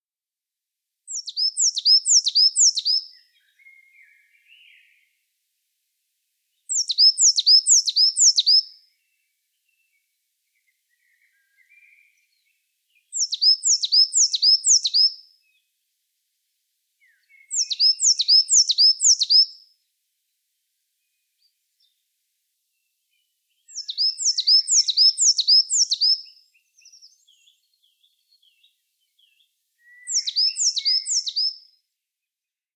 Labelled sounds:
Coal Tit (Periparus ater)
- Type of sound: song
- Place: Vallée de la Chapelle, Bas-Rhin, Alsace, France
- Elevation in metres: 600
- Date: 2017-04-18 17:35